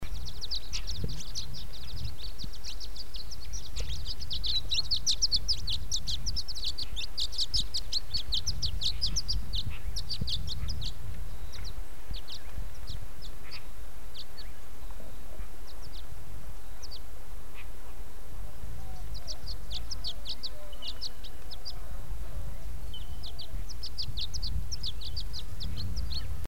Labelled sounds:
Violet-green Swallow (Tachycineta thalassina)
- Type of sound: call
- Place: Rio Comondu below Comondu, Baja Sur, Mexico
- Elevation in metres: 100
- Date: 2007-03-16 18:35
- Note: flock in evening over river; GPS 25° 58.444’ 111° 55.115’